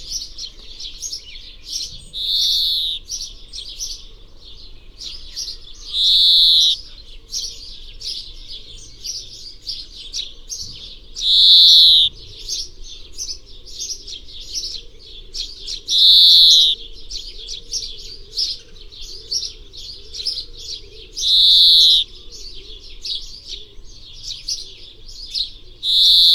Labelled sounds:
European Greenfinch (Chloris chloris)
- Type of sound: call